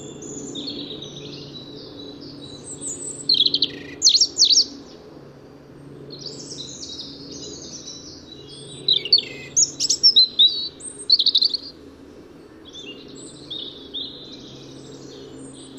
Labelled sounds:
European Robin (Erithacus rubecula)
- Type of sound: song